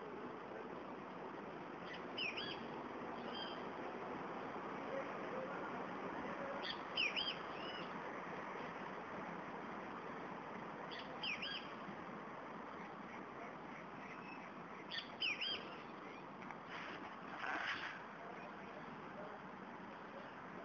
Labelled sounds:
Great Kiskadee (Pitangus sulphuratus)
- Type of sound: call